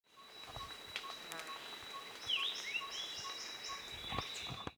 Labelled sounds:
Ansorge's Greenbul (Eurillas ansorgei)
- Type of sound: song
- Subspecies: kavirondensis
- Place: Main Road, Kakamega Forest, Kenya
- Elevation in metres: 1600
- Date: 2017-12-04 15:30